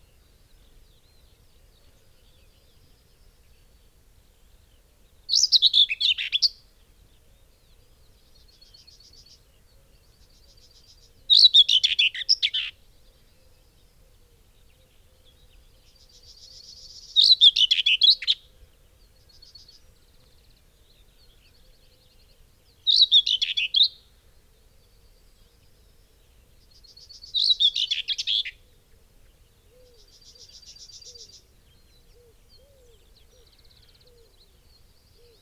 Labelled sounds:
Common Whitethroat (Curruca communis)